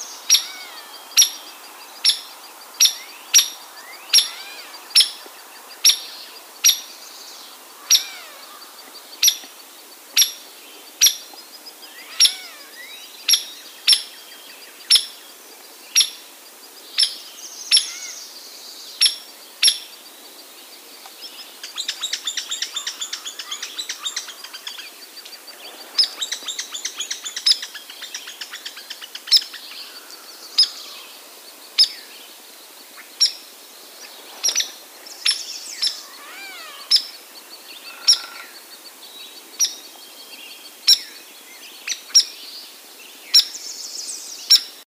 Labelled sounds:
Hairy Woodpecker (Leuconotopicus villosus)